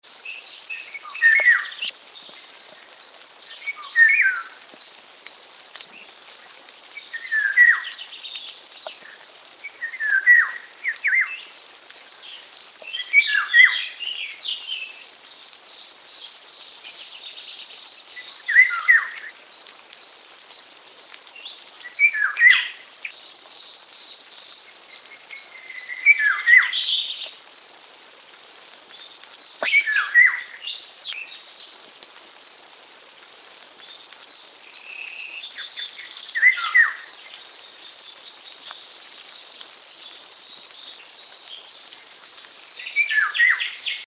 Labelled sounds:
Eurasian Golden Oriole (Oriolus oriolus)
- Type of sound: call, song
- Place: Domaine du Rey, Lignairolles, France
- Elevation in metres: 300
- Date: 2008-05-19
- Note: filtered for rain, some gaps between songs shortened